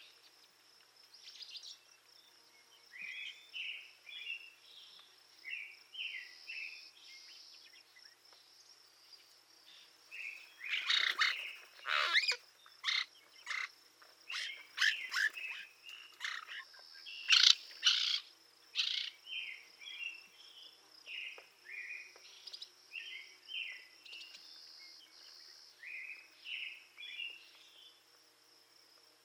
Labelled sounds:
American Cliff Swallow (Petrochelidon pyrrhonota)
- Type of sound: call